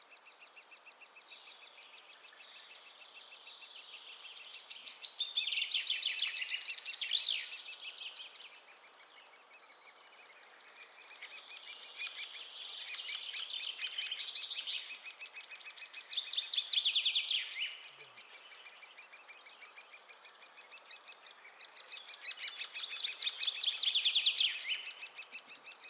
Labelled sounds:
Great Spotted Woodpecker (Dendrocopos major)
- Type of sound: begging call
- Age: adult, nestling
- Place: Stolowe Mts. NP, Kudowa-Zdrój, kłodzki, Województwo dolnośląskie, Poland
- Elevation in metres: 750
- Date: 2023-05-30 09:45
- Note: nest-hole in the spruce, female's alarm call, male feeds